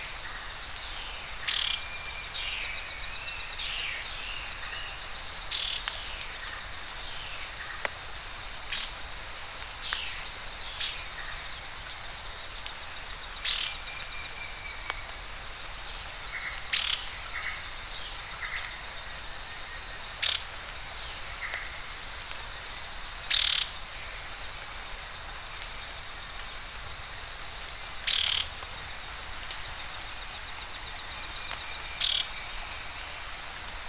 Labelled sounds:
Bahia Spinetail (Synallaxis cinerea)
- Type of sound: call